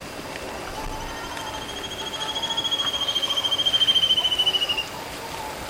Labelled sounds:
Little Bronze Cuckoo (Chrysococcyx minutillus)
- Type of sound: call
- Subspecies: peninsularis
- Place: Clearwater Sanctuary, Ipoh, Kinta, Perak, Malaysia
- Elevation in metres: 30
- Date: 2013-08-31 17:30